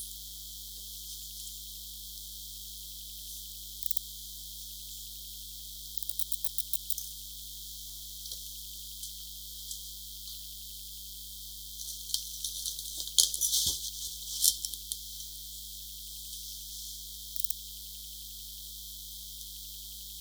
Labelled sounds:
Dodecanese Bright Bush-cricket (Poecilimon deplanatus)
- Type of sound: calling song
- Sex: male
- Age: adult
- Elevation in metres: 900
- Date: 2005-05-26
- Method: studio recording
- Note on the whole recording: original filename: PODE0506.wav, 3 kHz HP